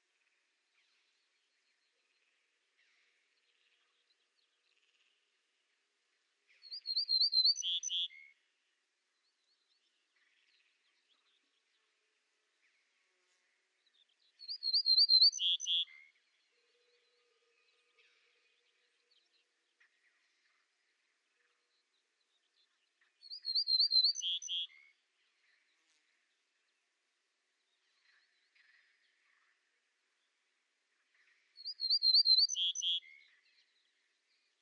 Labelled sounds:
Ortolan Bunting (Emberiza hortulana)
- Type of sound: song